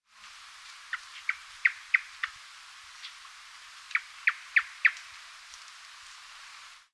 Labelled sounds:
Elegant Crescentchest (Melanopareia elegans)
- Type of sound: song
- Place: El Limon, Lambayeque, Peru
- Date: 2007-12-25 07:15
- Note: ID certainty 100%. (Archiv. tape 521 side A track 107 seq. A)